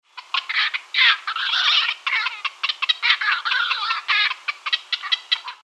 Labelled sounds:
Black-crowned Night Heron (Nycticorax nycticorax)
- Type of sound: call
- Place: PN Lago Puelo, Chubut, Argentina